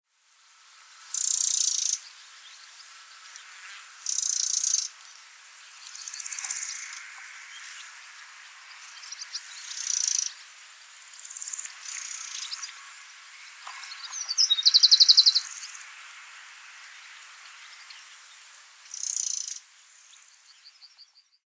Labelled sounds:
Eurasian Wren (Troglodytes troglodytes)
- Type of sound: alarm call
- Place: Naturpark Stromberg-Heuchelberg, Baden-Württemberg, Germany
- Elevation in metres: 220
- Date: 2014-08-04
- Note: Hidden in brushwood and reeds. Late morning